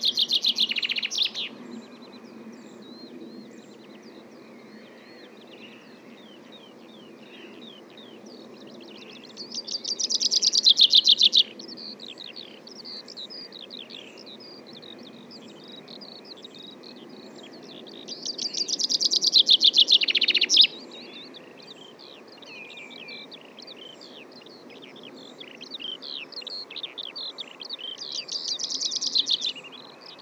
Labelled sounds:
Common Chaffinch (Fringilla coelebs)
- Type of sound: song